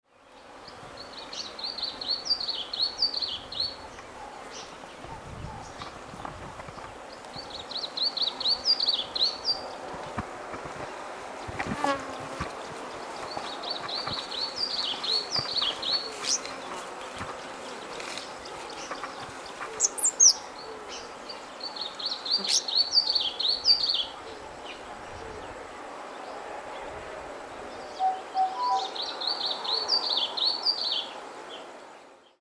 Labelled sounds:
Red-faced Crombec (Sylvietta whytii)
- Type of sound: song
- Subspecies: jacksoni
- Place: Uasin Gishu County, Kenya
- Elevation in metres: 2200
- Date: 2018-11-10 09:30